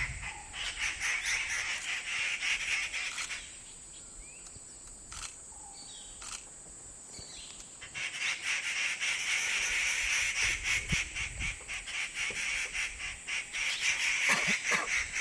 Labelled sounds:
Rufous Treepie (Dendrocitta vagabunda)
- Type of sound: call